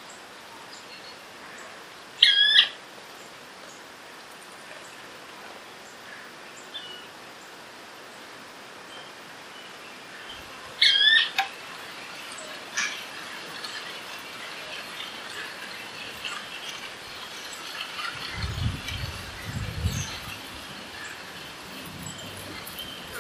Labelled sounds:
Narrow-billed Woodcreeper (Lepidocolaptes angustirostris)